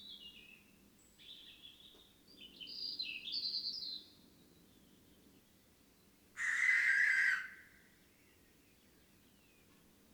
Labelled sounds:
Western Barn Owl (Tyto alba)